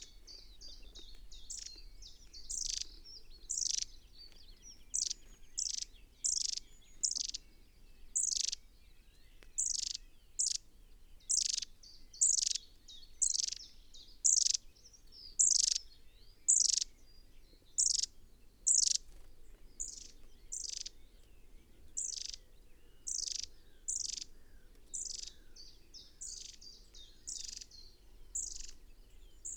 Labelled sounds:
Long-tailed Tit (Aegithalos caudatus)
- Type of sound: call
- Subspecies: rosaceus
- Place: Ryedale District (near Helperthorpe), North Yorkshire, England, United Kingdom
- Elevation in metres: 80
- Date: 2023-05-07 06:15